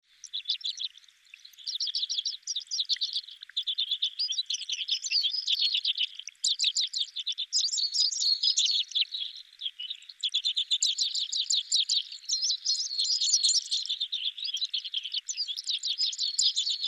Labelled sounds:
Common Redpoll (Acanthis flammea)
- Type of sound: song, subsong
- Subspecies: cabaret
- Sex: male
- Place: Vysoké Tatry, Poprad, Prešovský kraj, Slovakia
- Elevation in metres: 1200
- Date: 2017-05-07 17:00